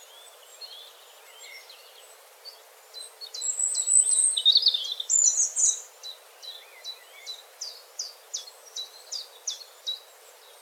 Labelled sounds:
European Robin (Erithacus rubecula)